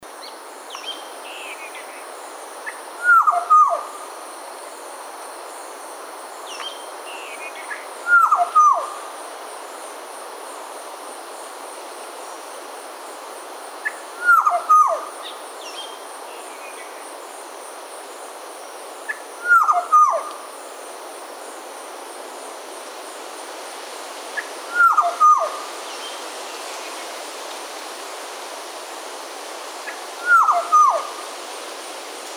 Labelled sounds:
Maroon Oriole (Oriolus traillii)
- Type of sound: song
- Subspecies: robinsoni
- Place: east of Ho Tuyen Lam Lake, Dalat Plateau, Lam Ha District, Lâm Đồng, Vietnam
- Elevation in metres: 1500
- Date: 2014-03-10 13:29
- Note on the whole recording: Same individual as on XC175767, XC175769, XC175771